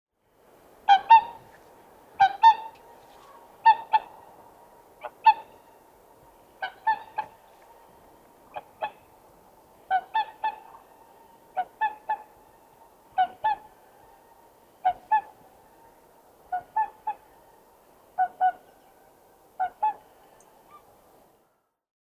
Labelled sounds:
Whooper Swan (Cygnus cygnus)
- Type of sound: flight call
- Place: Stange, Hedmark, Norway
- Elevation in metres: 150
- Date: 2017-04-14 14:13